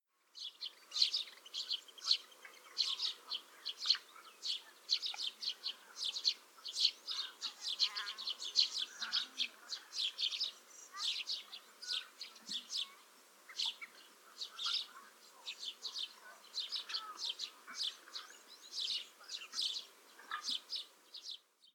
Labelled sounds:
Eurasian Tree Sparrow (Passer montanus)
- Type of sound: call, song
- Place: Werkendam, Werkendam, Noord-Brabant, Netherlands
- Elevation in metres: 10
- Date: 2017-07-13 21:00
- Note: highpas filter, fader and noise reduction, slootkanten en graanakker, ca 20ex, gemengde groep adults en juveniles